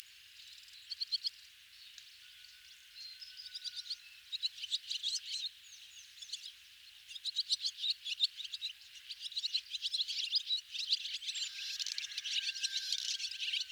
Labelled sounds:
Barn Swallow (Hirundo rustica)
- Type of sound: song
- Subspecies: erythrogaster
- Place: Iztapalapa (near Ciudad de México), Ciudad de México, Mexico
- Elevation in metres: 2200
- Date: 2022-01-14 08:30